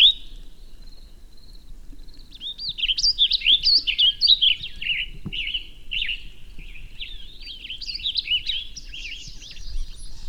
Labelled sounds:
Warbling Vireo (Vireo gilvus)
- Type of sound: song